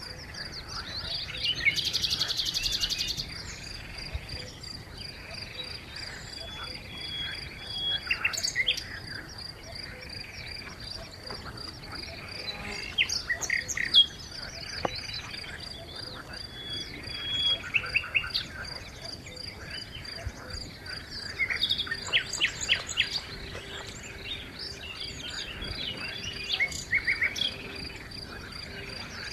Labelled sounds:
Common Nightingale (Luscinia megarhynchos)
- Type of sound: song